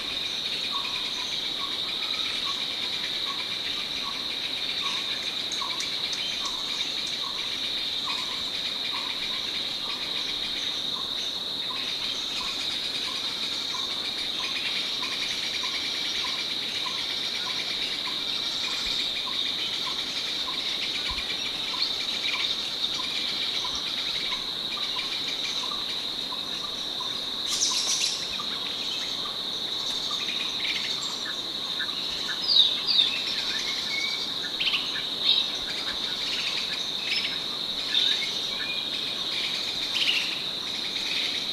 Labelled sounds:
Tanzanian Illadopsis (Illadopsis distans)